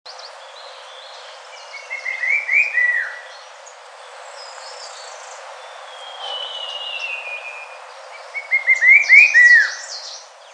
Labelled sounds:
Brown-capped Laughingthrush (Trochalopteron austeni)
- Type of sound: song
- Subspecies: victoriae
- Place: Mindat, Chin State, Myanmar
- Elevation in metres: 2500
- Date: 2018-04-04 08:00